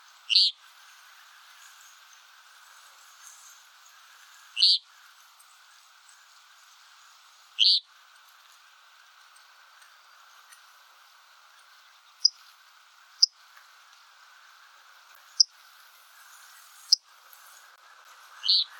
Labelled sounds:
Corn Bunting (Emberiza calandra)
- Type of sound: aberrant, alarm call, call
- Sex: male
- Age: adult
- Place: Mörbylånga Municipality, Kalmar län, Sweden
- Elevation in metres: 0
- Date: 2022-07-27 08:30